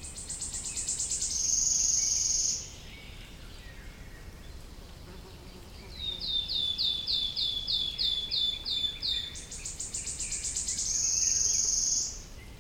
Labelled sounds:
Wood Warbler (Phylloscopus sibilatrix)
- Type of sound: song